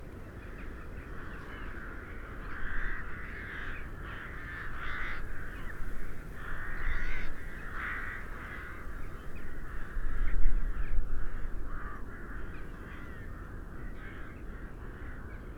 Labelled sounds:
Rook (Corvus frugilegus)
- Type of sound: call, flight call
- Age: adult
- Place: Ryedale District (near Helperthorpe), North Yorkshire, England, United Kingdom
- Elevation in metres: 80
- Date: 2020-02-04 07:17
- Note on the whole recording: Rook call ... parabolic ... not filtered ... background noise ... large flock of gulls and corvids